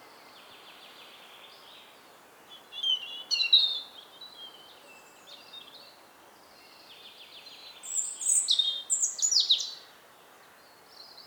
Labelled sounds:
European Robin (Erithacus rubecula)
- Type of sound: song